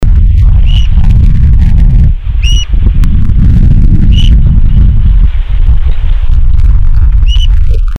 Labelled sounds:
Blackish Oystercatcher (Haematopus ater)
- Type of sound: call
- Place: Playa Magagna, Rawson Department, Chubut Province, Argentina
- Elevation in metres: 30
- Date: 2004-12-27 12:30